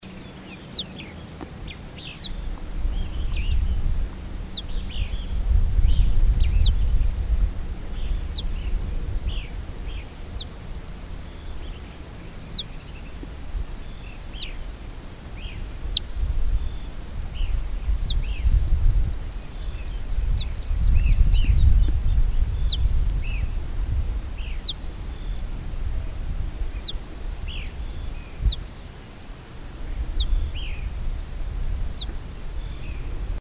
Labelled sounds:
Rufous-collared Sparrow (Zonotrichia capensis)
- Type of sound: dusk call
- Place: Chuquisaca: W slope Cerro Bujete, Bolivia
- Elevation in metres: 2550
- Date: 2023-01-16 19:07
- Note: From conspicuous perch